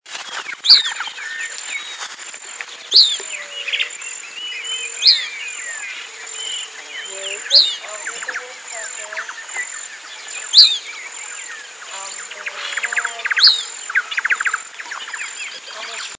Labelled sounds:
Southern Scrub Flycatcher (Sublegatus modestus)
- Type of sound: song
- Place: Cercado, Beni Dept, Bolivia
- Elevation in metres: 150
- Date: 2012-09-06 08:30
- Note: Natural song from a bird seen only briefly. Perched about 2.5m up in small bush in brushy cerrado vegetation with palms. Moving constantly